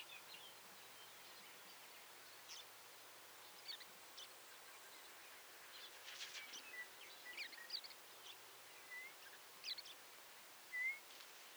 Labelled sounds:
Chestnut-collared Longspur (Calcarius ornatus)
- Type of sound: call